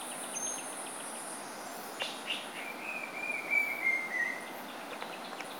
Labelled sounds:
Long-billed Bernieria (Bernieria madagascariensis)
- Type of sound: song
- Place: Masoala National Park, Madagascar
- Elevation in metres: 20
- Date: 2012-12-12 11:00